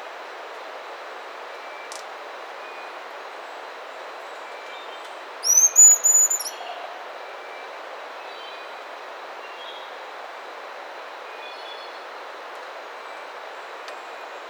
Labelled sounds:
Bronze-olive Pygmy Tyrant (Pseudotriccus pelzelni)
- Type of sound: call